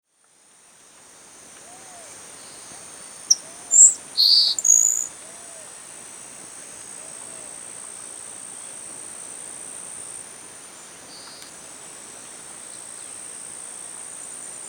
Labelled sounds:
Grassland Sparrow (Ammodramus humeralis)
- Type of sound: song
- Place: Sinnamary, savanes de la piste de St Elie, French Guiana
- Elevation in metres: 9
- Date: 2011-04-01